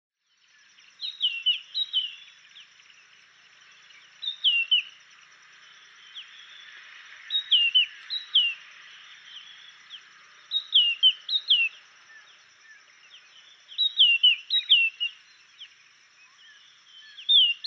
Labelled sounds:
White-browed Scrub Robin (Cercotrichas leucophrys)